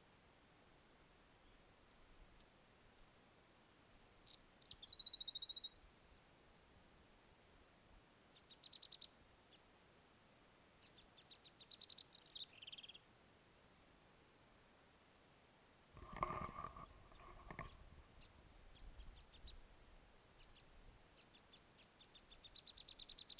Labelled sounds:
Streaked Scrub Warbler (Scotocerca inquieta)
- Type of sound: song